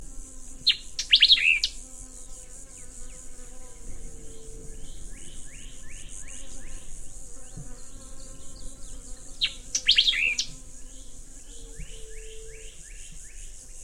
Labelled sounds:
White-eyed Vireo (Vireo griseus)
- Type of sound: song
- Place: General Bravo, Nuevo León, Mexico
- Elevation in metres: 260
- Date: 2017-07-17 10:00